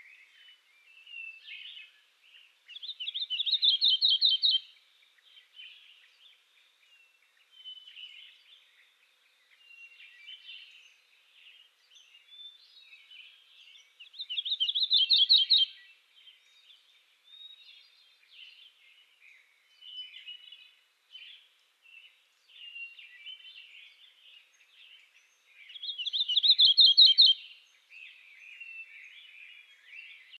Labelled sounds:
Painted Whitestart (Myioborus pictus)
- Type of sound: song